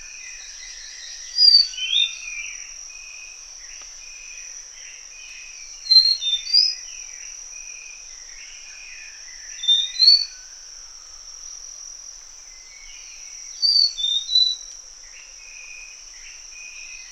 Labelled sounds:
Furtive Flycatcher (Ficedula disposita)
- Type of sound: song